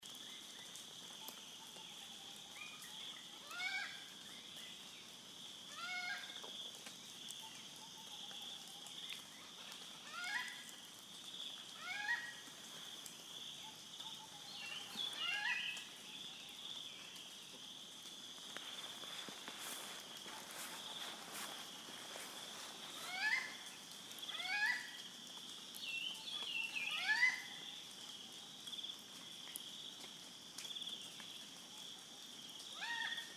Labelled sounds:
Malabar Pied Hornbill (Anthracoceros coronatus)
- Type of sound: call
- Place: Amboli, Sindhudurg, Maharashtra, India
- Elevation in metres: 750
- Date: 2012-08-29 07:00
- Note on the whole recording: Noisy flock of Malabar Pied Hornbills feeding on a fruit tree. Could not for sure identify the tree but it was large crowned tree. It was foggy and rainy day